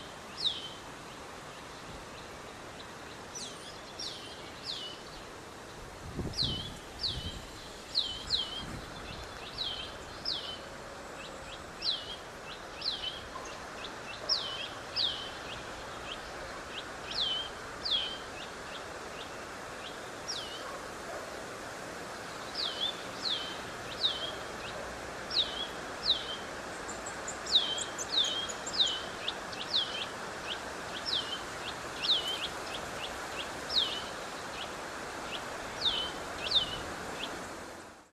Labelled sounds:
Eurasian Nuthatch (Sitta europaea)
- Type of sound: call